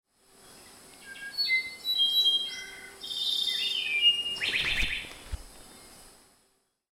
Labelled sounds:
Slate-colored Solitaire (Myadestes unicolor)
- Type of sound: song
- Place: Reserva de Vida Silvestre El Armado, Olancho, Honduras
- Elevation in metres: 1900
- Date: 2013-05-10 06:00